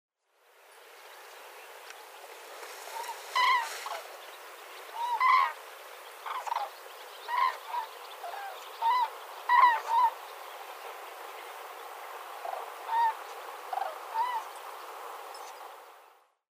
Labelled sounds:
Common Crane (Grus grus)
- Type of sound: flight call
- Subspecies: grus
- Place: Gmina Jedwabne (near Jedwabne), łomżyński, Podlaskie Voivodeship, Poland
- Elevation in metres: 100
- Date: 2013-07-22 10:30